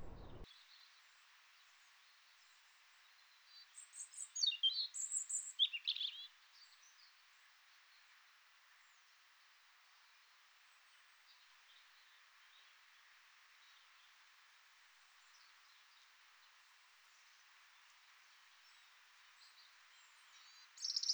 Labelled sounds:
European Robin (Erithacus rubecula)
- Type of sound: imitation, song
- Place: Bout de bois Saffré, Loire-Atlantique, Pays de la Loire, France
- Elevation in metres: 20
- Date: 2024-01-06 16:47
- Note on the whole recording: mimicry of CHafffinch (Fringilla coelebs)